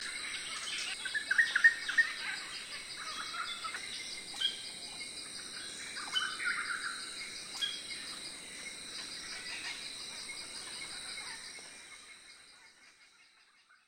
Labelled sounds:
Chestnut Wattle-eye (Platysteira castanea)
- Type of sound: call
- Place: Nyonié, Estuaire, Gabon
- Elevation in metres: 50
- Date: 2019-08-30 07:00
- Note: Various calls coming from a bird foraging at 3-4 meters high in secondary forest patch